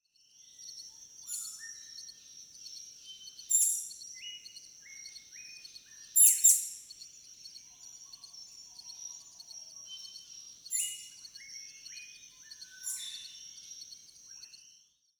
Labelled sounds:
Queensland Tube-nosed Fruit Bat (Nyctimene robinsoni)
- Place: Daintree National Park, Queensland, Australia
- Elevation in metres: 80
- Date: 2016-10-05 05:30